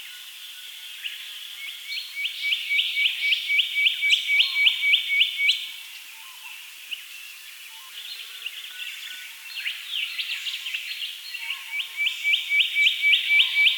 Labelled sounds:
Spotted Quail-thrush (Cinclosoma punctatum)
- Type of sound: song